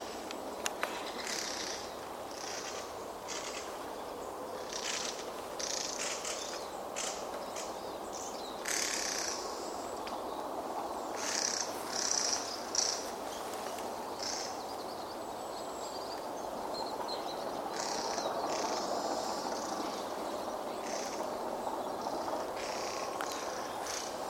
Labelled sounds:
Mistle Thrush (Turdus viscivorus)
- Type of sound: call
- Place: Ognica, gmina Chojna, zachodniopomorskie, Poland
- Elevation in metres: 10
- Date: 2017-01-30 11:30
- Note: 4-5 birds competed for mistletoe